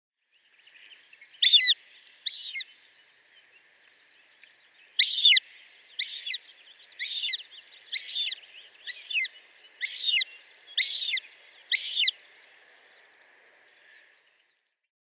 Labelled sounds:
Northern Harrier (Circus hudsonius)
- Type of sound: flight call
- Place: Tijuana Slough NWR, Imperial Beach, San Diego County, California, United States
- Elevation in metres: 0
- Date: 2013-03-23 11:35
- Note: male approached female in flight, unknown which called